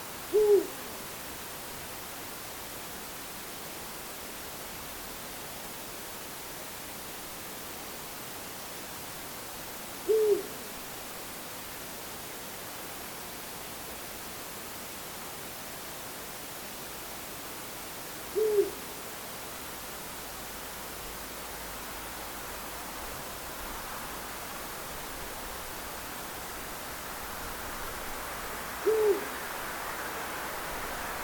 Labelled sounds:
Eurasian Eagle-Owl (Bubo bubo)
- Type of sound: song
- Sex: male
- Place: Gemeinde Aigen im Ennstal (near Aiglern), Liezen, Steiermark, Austria
- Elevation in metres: 650
- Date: 2022-02-28 4:00